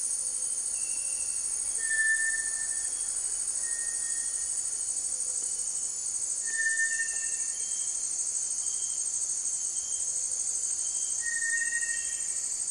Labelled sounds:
Cinereous Tinamou (Crypturellus cinereus)
- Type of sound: song